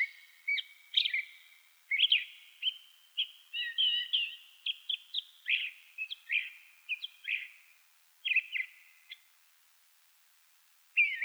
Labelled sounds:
Crissal Thrasher (Toxostoma crissale)
- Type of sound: song